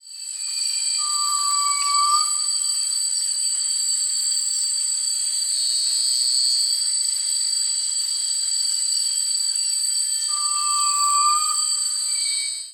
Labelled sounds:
Garnet Pitta (Erythropitta granatina)
- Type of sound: song
- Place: Mersing (near Endau), Johor, Malaysia
- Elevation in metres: 10
- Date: 2019-08-31 08:30